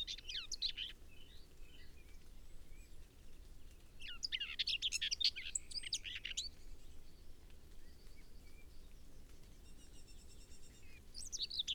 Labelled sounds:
Common Whitethroat (Curruca communis)
- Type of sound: song